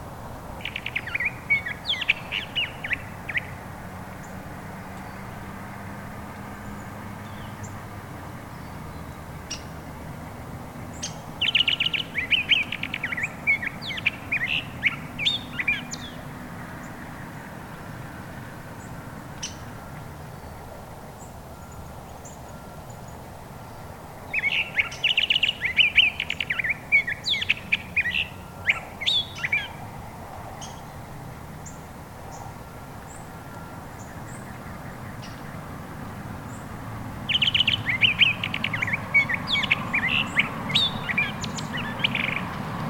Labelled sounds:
Curve-billed Thrasher (Toxostoma curvirostre)